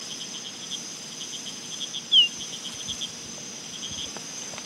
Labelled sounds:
Plumbeous Seedeater (Sporophila plumbea)
- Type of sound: call
- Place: Gran Sabana northern side, Bolivar 1100 -, Venezuela
- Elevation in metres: 1300
- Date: 2002-07-26 17:30